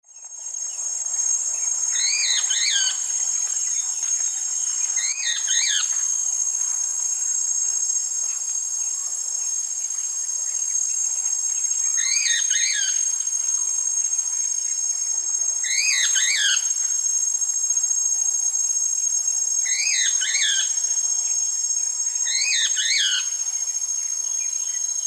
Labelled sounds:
Mountain Oriole (Oriolus percivali)
- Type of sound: call
- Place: School Trail, Ruhija, Bwindi Impenetrable Forest, Uganda
- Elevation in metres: 2300
- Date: 2015-02-26 17:06